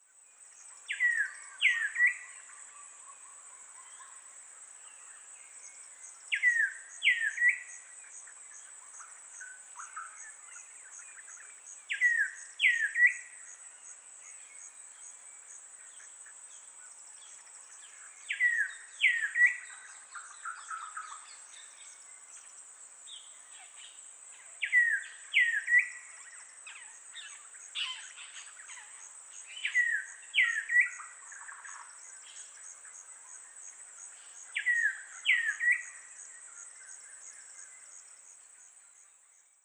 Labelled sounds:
African Emerald Cuckoo (Chrysococcyx cupreus)
- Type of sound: song
- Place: Essil, Ziguinchor, Casamance, Senegal
- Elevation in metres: 10
- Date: 2019-07-04 08:15